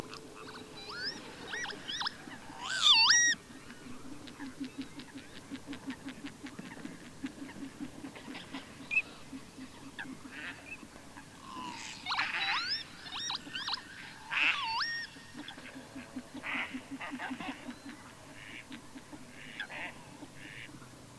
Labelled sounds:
Northern Lapwing (Vanellus vanellus)
- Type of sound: song
- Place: Le Plessis-Lastelle, Manche, Normandie, France
- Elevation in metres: 0
- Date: 2018-04-26 22:00